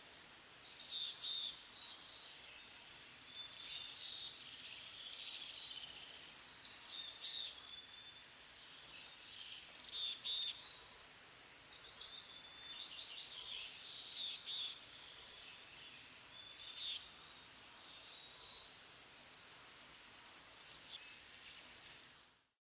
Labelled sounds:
Brown Creeper (Certhia americana)
- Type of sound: song